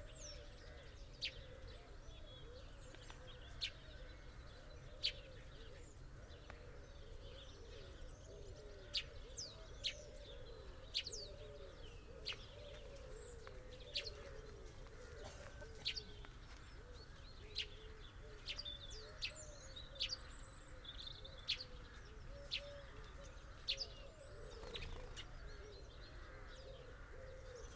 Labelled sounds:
Eurasian Tree Sparrow (Passer montanus)
- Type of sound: call